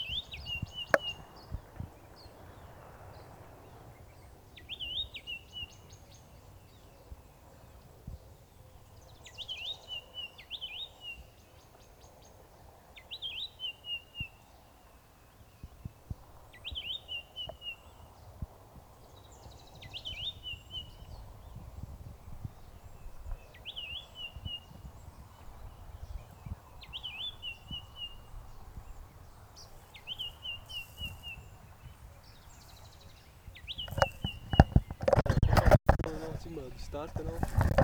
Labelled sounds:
White-browed Scrub Robin (Cercotrichas leucophrys)
- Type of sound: song